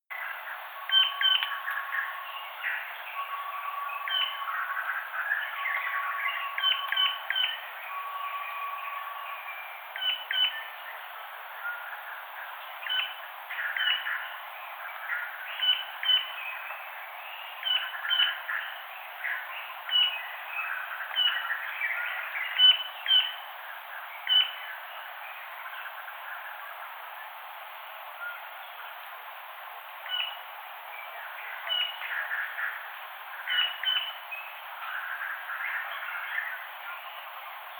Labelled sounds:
Green-backed Camaroptera (Camaroptera brachyura)
- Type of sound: call
- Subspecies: pileata
- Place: Unguja Ukuu (western part of Jozani NP_rarely visited_includes birds from just outside the forest), Tanzania
- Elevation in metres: 35
- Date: 2021-01-25 10:04